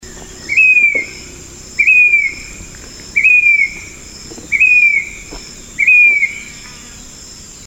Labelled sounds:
Grey-bellied Cuckoo (Cacomantis passerinus)
- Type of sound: song
- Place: shoolpaneshwar wildlife sanctuary, India
- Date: 2012-07-09